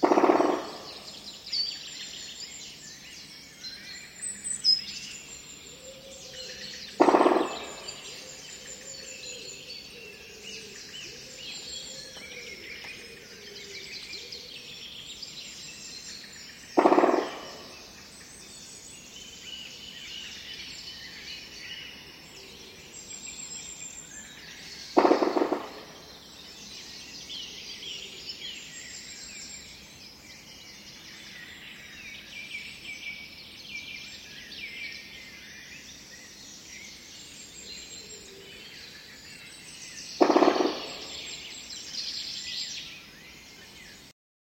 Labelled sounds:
Black Woodpecker (Dryocopus martius)
- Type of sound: drumming